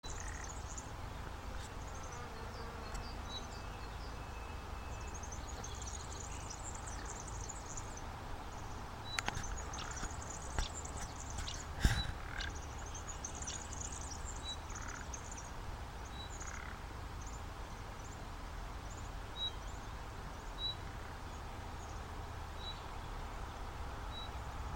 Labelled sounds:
Common Nightingale (Luscinia megarhynchos)
- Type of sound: call
- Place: Benevento, Provincia di Benevento, Campania, Italy
- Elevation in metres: 100
- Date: 2015-04-17 09:00
- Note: This registration was made in a narrow band of a riparian forest (the farmers had been cleared away the great part of it). It is possible to hear a "croaking". I am not sure neither that this is a bird vocalisation. Somebody can help me identifiing the species? Thank you!